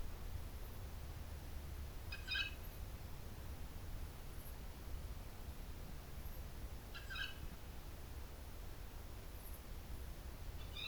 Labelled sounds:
Tawny Owl (Strix aluco)
- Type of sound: begging call
- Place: Uppsala, Uppsala län, Sweden
- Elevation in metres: 20
- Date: 2022-08-06 23:40